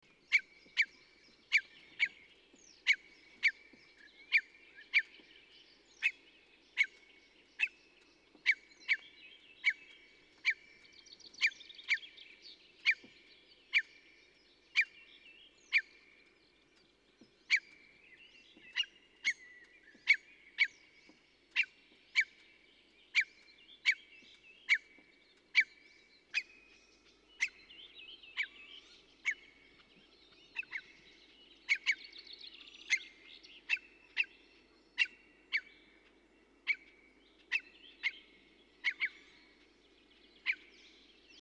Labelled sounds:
Eurasian Curlew (Numenius arquata)
- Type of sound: alarm call
- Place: Lundbjörkstjärnen, Siljansnäs Dalarna, Sweden
- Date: 2011-06-22 04:52